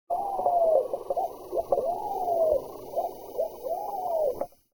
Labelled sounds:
Pale-vented Pigeon (Patagioenas cayennensis)
- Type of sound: song
- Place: Pipeline Road, Panama
- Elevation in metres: 70
- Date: 2013-08-09
- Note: Amplified recording. Regular quality